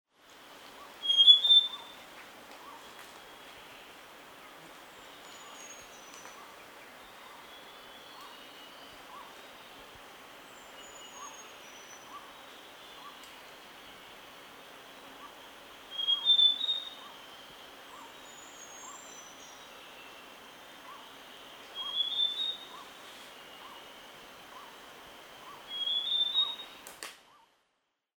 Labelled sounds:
Large Niltava (Niltava grandis)
- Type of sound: song
- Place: Baihualing, Gaoligong Shan, Yunnan, China
- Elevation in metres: 2070
- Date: 2008-05-23 10:15